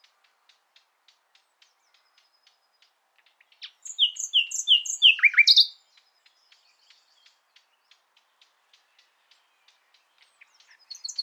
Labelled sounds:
Common Nightingale (Luscinia megarhynchos)
- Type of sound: song
- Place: Bernissart, Hainaut, Wallonie, Belgium
- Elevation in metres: 20
- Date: 2017-04-25 08:00